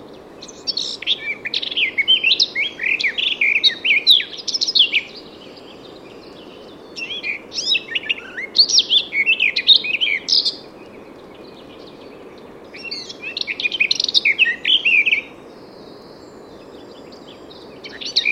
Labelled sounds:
Garden Warbler (Sylvia borin)
- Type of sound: song